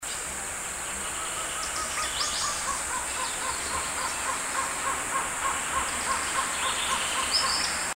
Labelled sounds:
Slaty-tailed Trogon (Trogon massena)
- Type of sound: song
- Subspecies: hoffmanni
- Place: Rincon, Puntarenas, Costa Rica
- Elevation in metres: 0
- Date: 2012-07-03
- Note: Unseen bird next to the road in thick forest on a steep slope